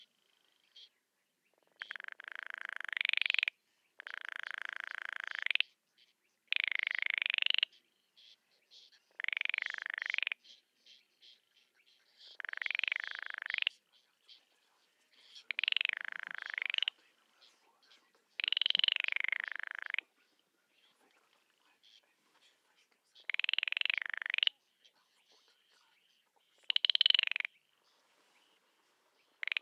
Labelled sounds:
Baillon's Crake (Zapornia pusilla)
- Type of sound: song
- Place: Saint-Joachim, Loire-Atlantique, Pays de la Loire, France
- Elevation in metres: 0
- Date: 2019-06-09 01:00